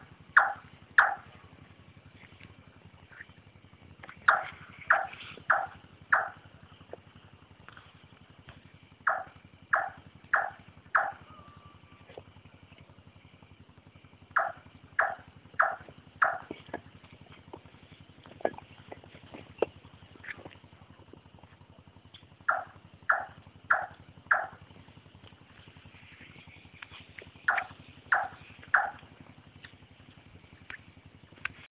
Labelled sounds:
Large-tailed Nightjar (Caprimulgus macrurus)
- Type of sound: call